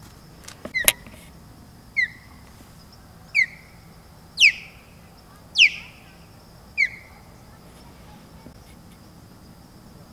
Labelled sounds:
Western Osprey (Pandion haliaetus)
- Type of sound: call
- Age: adult
- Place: San Luis Reservoir SRA--Basalt Campground, Merced County, California, United States
- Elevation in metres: 190
- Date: 2020-10-01 17:00